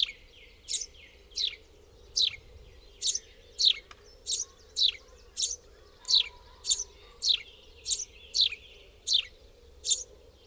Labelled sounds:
Eurasian Tree Sparrow (Passer montanus)
- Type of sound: call